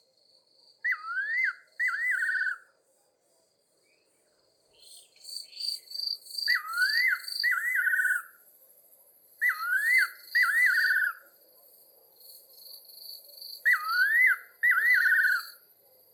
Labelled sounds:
Fiery-necked Nightjar (Caprimulgus pectoralis)
- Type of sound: song
- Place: 12 Willeton Road (near Grahamstown), Western District, Eastern Cape, South Africa
- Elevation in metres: 600
- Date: 2021-02-18 20:30
- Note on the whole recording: Bird heard calling from a suburban garden at night in mid summer